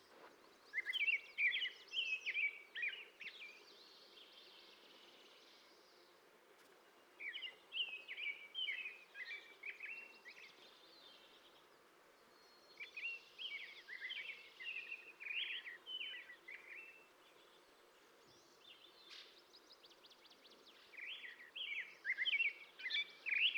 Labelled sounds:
American Robin (Turdus migratorius)
- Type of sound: song